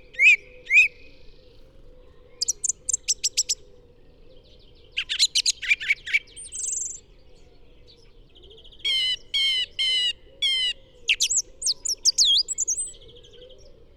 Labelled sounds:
Song Thrush (Turdus philomelos)
- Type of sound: song